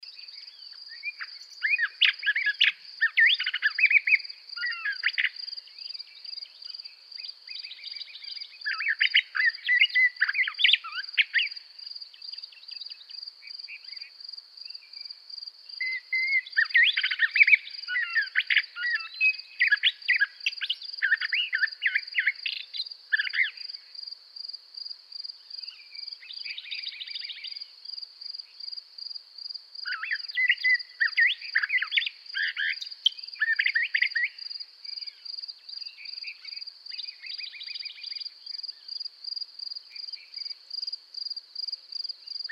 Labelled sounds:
Curve-billed Thrasher (Toxostoma curvirostre)
- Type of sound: song
- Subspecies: celsum
- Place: Portal, Arizona, United States
- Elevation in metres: 1400
- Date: 2014-07-20 04:43
- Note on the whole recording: interval shortened by 1:25 at 1:10; different individual from any recorded this month; some calls by another bird after 7:20